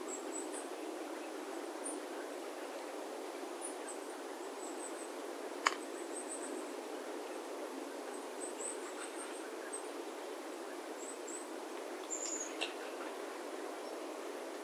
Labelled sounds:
Goldcrest (Regulus regulus)
- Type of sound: call